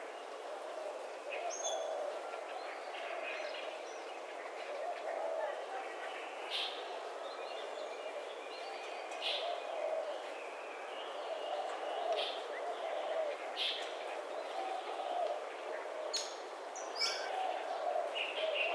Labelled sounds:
Chinese Blackbird (Turdus mandarinus)